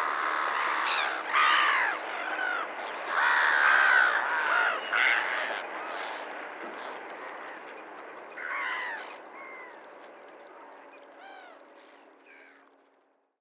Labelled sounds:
Black-headed Gull (Chroicocephalus ridibundus)